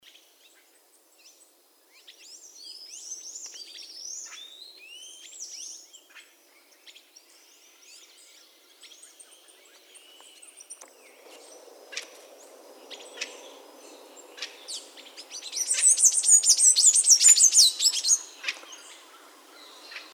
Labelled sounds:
Palm Tanager (Thraupis palmarum)
- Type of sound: song
- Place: Reserva Linhares, Espirito Santo, Brazil
- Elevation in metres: 100
- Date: 2006-10-30 05:50
- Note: Natural song around lodge clearing